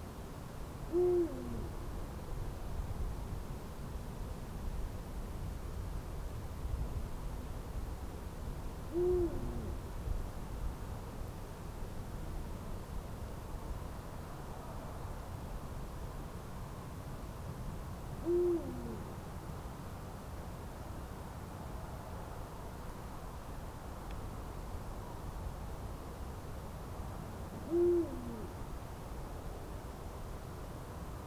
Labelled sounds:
Eurasian Eagle-Owl (Bubo bubo)
- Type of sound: song